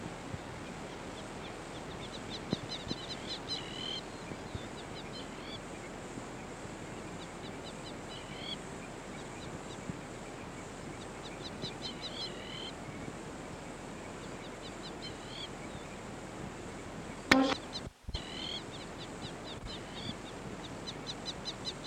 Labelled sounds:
Black-winged Lapwing (Vanellus melanopterus)
- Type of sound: song
- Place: Sterkspruit, Lydenburg, Mpumalanga, South Africa
- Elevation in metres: 1900
- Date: 1991-10-10 10:30
- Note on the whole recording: small flock in montane grassland